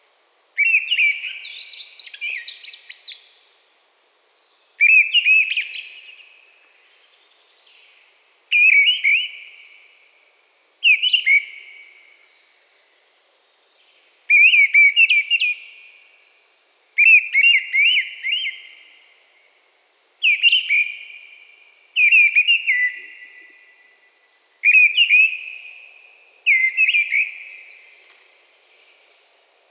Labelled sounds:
Mistle Thrush (Turdus viscivorus)
- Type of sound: song
- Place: Włodawa (near Wlodawa), włodawski, lubelskie, Poland
- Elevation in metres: 170
- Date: 2019-03-20 09:00